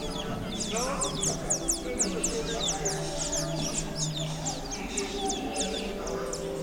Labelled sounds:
Sao Tome Spinetail (Zoonavena thomensis)
- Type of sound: flight call
- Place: Mé-Zóchi, São Tomé, Sao Tome
- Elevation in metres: 650
- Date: 2016-08-16 16:00
- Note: In Monte Café village. (Indicated location is approximate)